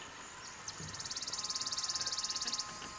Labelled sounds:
Chipping Sparrow (Spizella passerina)
- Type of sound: song
- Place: Camino Rus rus hacia Mábita, Gracias a Dios, Honduras
- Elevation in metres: 110
- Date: 2017-05-09 10:30